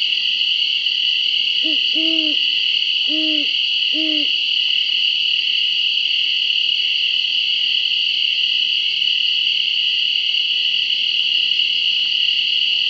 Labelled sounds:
Great Horned Owl (Bubo virginianus)
- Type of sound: call